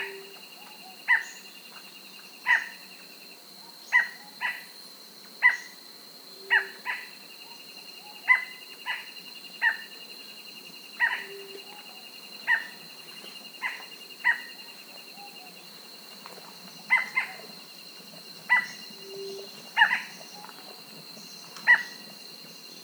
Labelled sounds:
Barred Forest Falcon (Micrastur ruficollis)
- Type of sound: call